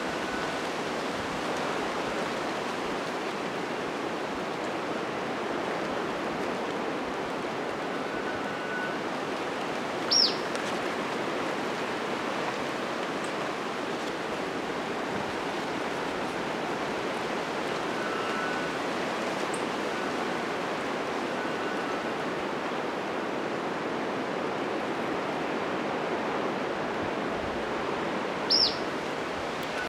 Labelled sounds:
Tepui Elaenia (Elaenia olivina)
- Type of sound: call